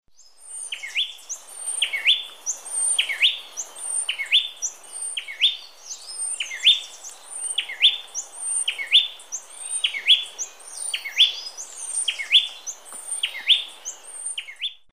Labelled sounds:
Grey-breasted Wood Wren (Henicorhina leucophrys)
- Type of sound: song
- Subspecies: leucophrys
- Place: Pichincha: Mindo area, Ecuador
- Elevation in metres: 1750